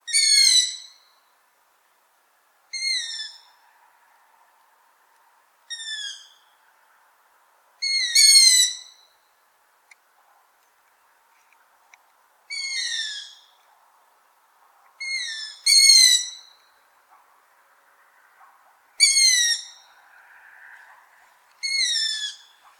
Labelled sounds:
Long-eared Owl (Asio otus)
- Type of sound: call
- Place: Cham ZG, Switzerland
- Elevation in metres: 442
- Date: 2010-07-08 03:40
- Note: calls of 3 older juveniles (plumage almost inseperable from adult)